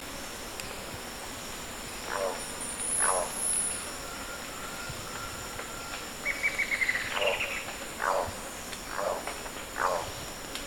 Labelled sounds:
Gould's Toucanet (Selenidera gouldii)
- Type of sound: song
- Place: Carajás, Aguas Claras area, Pará, Brazil
- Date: 2005-01-13 10:30
- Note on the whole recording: ID certainty 100%. (Archiv. tape 353 side B track 2 seq. A)